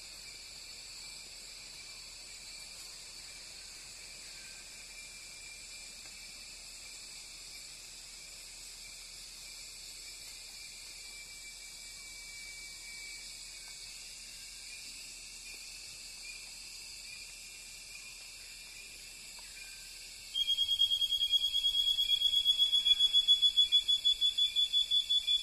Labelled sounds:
Wing-banded Wren (Microcerculus bambla)
- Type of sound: song